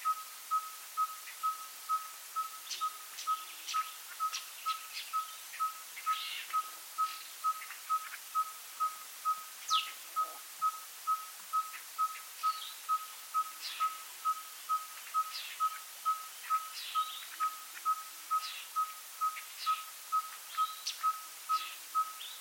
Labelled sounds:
Red-fronted Tinkerbird (Pogoniulus pusillus)
- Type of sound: call